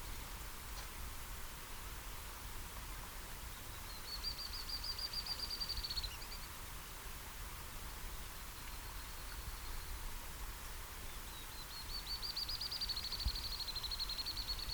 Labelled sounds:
Itatiaia Spinetail (Asthenes moreirae)
- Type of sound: song